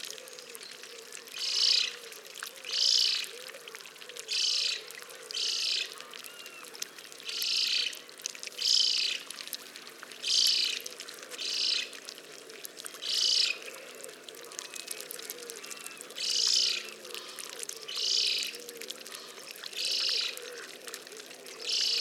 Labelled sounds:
Eurasian Spoonbill (Platalea leucorodia)
- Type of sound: call